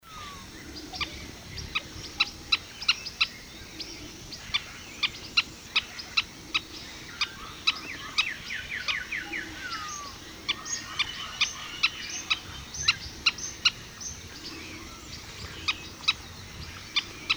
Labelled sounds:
Grey-capped Flycatcher (Myiozetetes granadensis)
- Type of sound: call
- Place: Reserva Extrativista Alto Juruá. Foz do Breu, Brazil
- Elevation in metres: 240
- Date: 1999-09-11 06:45
- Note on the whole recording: terra firme forest edge